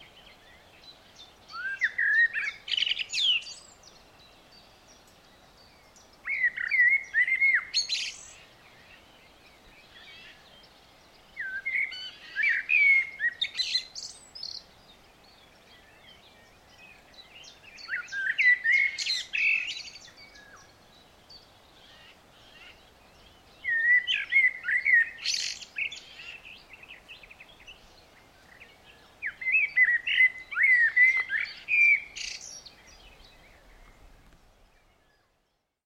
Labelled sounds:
Common Blackbird (Turdus merula)
- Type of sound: song